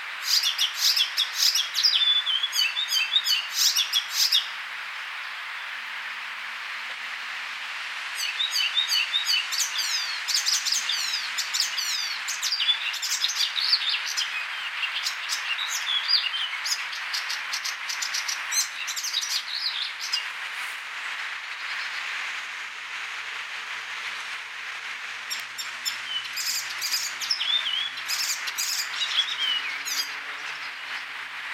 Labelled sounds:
Icterine Warbler (Hippolais icterina)
- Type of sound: song